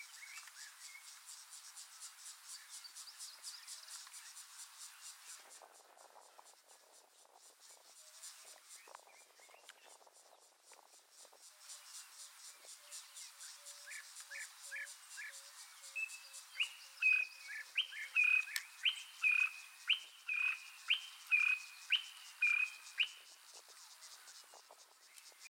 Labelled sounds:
Greater Honeyguide (Indicator indicator)
- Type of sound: call